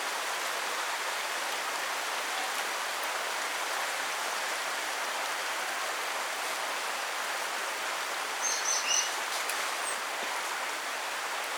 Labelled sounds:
Rusty-bellied Brushfinch (Atlapetes nationi)
- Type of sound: call